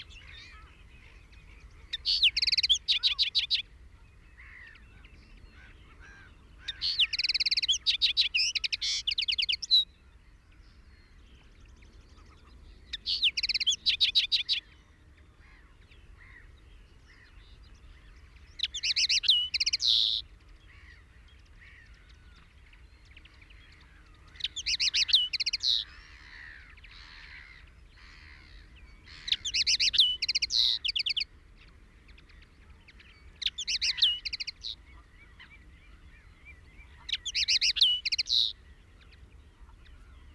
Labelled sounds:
Common Linnet (Linaria cannabina)